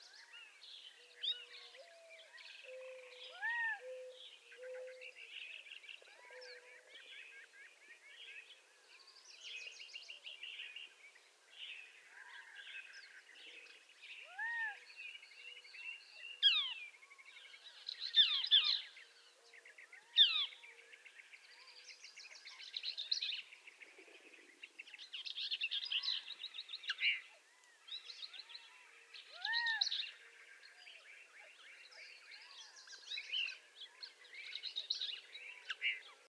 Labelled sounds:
Cassin's Kingbird (Tyrannus vociferans)
- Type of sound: call